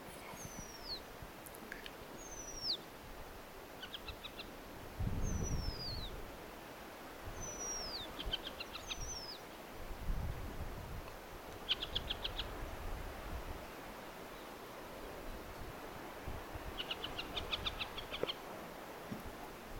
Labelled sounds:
Montagu's Harrier (Circus pygargus)
- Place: Almargen (campiña), Spain
- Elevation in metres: 600
- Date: 2021-06-30 10:00